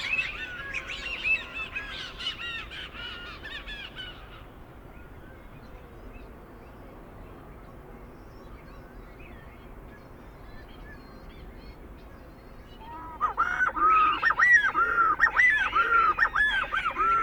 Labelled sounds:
Boyd's Shearwater (Puffinus boydi)